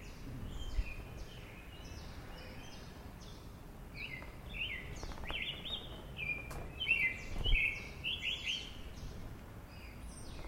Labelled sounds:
Black-billed Thrush (Turdus ignobilis)
- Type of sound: dawn song